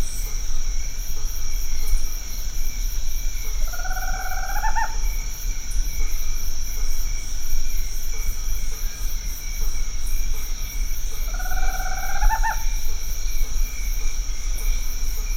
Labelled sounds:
Tropical Screech Owl (Megascops choliba)
- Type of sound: song